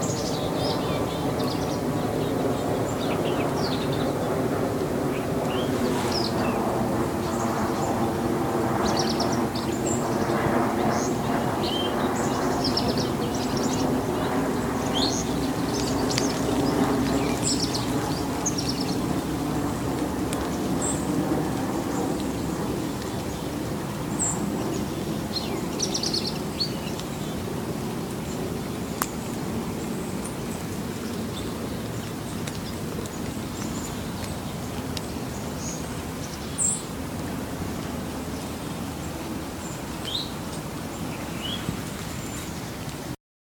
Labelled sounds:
Eastern Towhee (Pipilo erythrophthalmus)
- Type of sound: song
- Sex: male
- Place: Waterloo, Waterloo Regional Municipality, Ontario, Canada
- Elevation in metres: 320
- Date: 2013-10-04 09:00